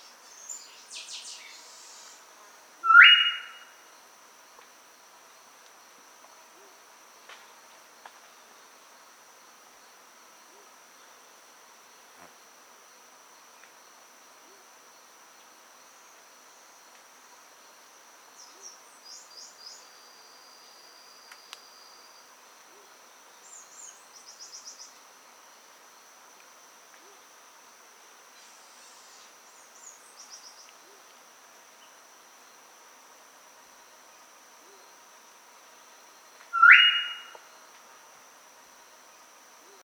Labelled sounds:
Pale-browed Tinamou (Crypturellus transfasciatus)
- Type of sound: song